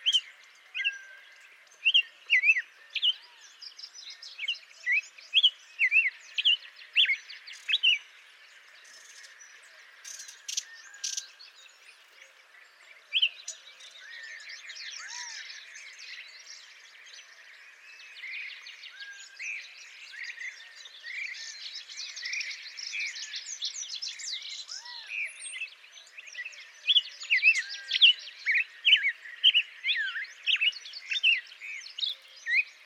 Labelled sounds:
Black-headed Grosbeak (Pheucticus melanocephalus)
- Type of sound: song